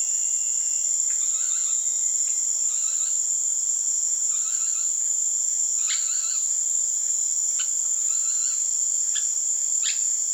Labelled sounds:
Ochre-bellied Flycatcher (Mionectes oleagineus)
- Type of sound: song